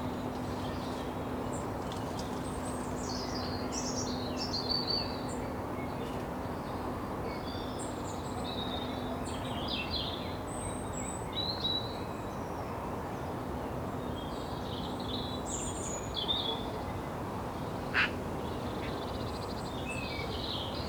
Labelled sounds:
Eurasian Magpie (Pica pica)
- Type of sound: call